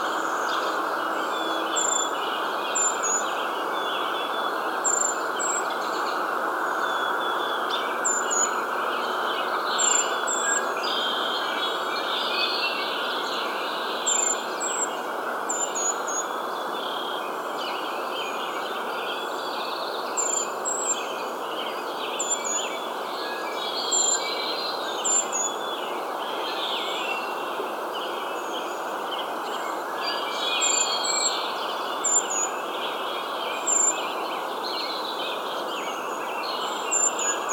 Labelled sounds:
Brown Creeper (Certhia americana)
- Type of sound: call
- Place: Olympia, Thurston County, Washington, United States
- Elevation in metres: 50
- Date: 2019-04-03 06:30